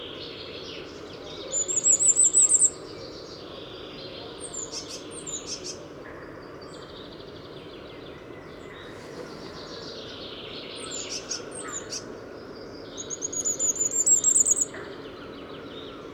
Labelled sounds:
Common Firecrest (Regulus ignicapilla)
- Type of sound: song
- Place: Rødbyhavn, Denmark
- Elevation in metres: 0
- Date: 2009-03-29 10:18